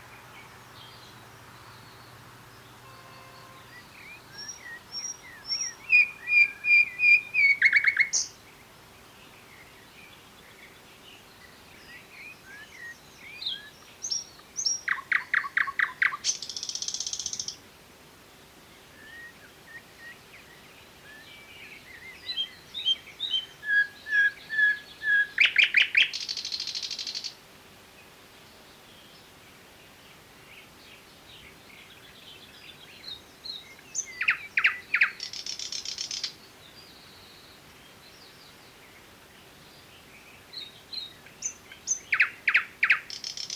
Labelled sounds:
Thrush Nightingale (Luscinia luscinia)
- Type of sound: song